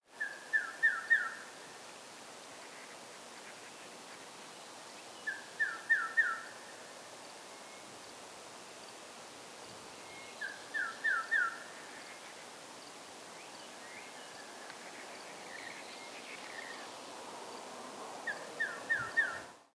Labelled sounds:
Olive Bushshrike (Chlorophoneus olivaceus)
- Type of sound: song
- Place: Paradise Camp (near Graskop), Ehlanzeni, Mpumalanga, South Africa
- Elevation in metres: 1600
- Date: 1994-11-27 06:40